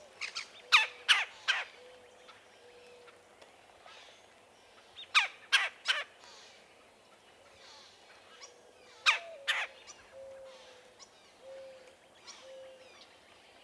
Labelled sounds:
Red-bellied Woodpecker (Melanerpes carolinus)
- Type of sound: call